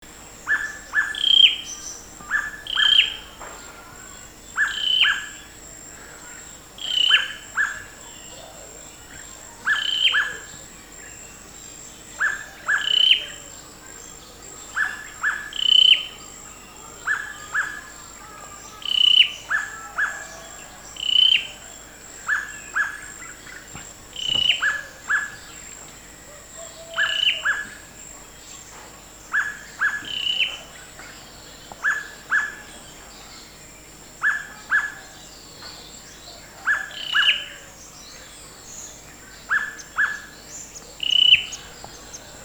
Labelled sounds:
Ashy Tailorbird (Orthotomus ruficeps)
- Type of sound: song
- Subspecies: borneoensis
- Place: Rainforest Discovery Center, Forest Trail, Sepilok, Sandakan, Sabah, Malaysia
- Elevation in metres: 20
- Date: 2010-09-15